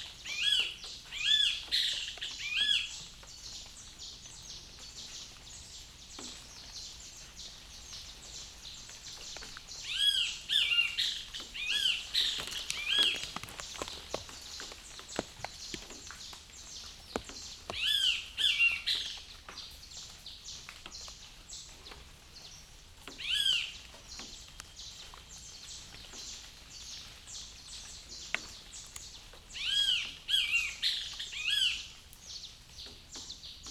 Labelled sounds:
Great Kiskadee (Pitangus sulphuratus)
- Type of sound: song